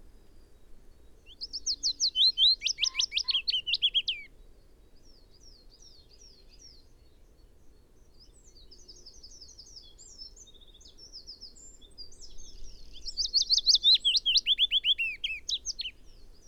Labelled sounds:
Willow Warbler (Phylloscopus trochilus)
- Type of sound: song